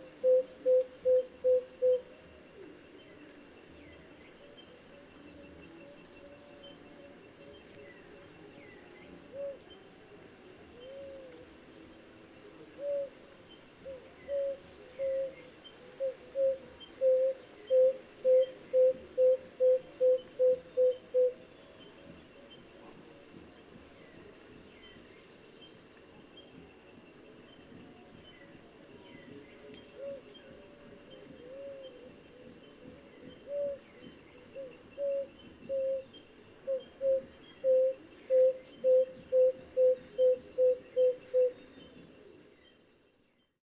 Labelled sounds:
Blue-spotted Wood Dove (Turtur afer)
- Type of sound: song